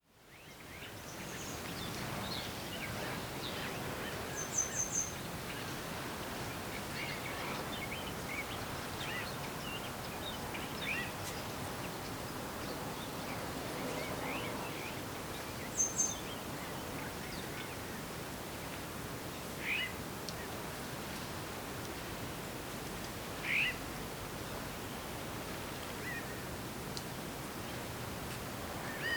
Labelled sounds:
Grey Wagtail (Motacilla cinerea)
- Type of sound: call, flight call, song
- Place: Santo Estêvão, Tavira, Faro, Portugal
- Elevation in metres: 10
- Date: 2019-11-08 17:27